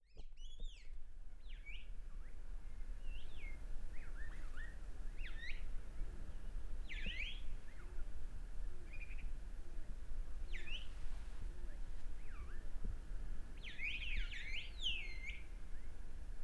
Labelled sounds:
Tristram's Starling (Onychognathus tristramii)
- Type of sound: alarm call, call
- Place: Tayyib al Ism, Haql, Tabuk Province, Saudi Arabia
- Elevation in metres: 280
- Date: 2023-04-08 18:00